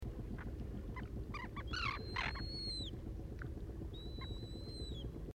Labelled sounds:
White-cheeked Tern (Sterna repressa)
- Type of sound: call
- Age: adult
- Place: Gayal, Al Bad, Tabuk Province, Saudi Arabia
- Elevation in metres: 0
- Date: 2021-05-21 08:30